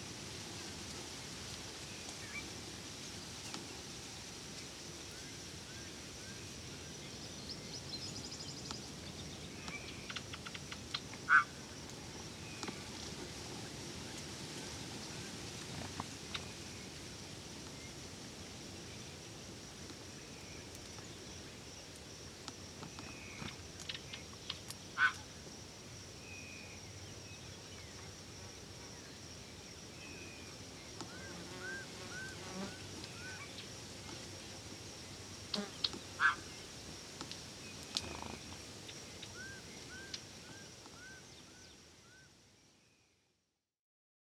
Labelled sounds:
Chinspot Batis (Batis molitor)
- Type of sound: call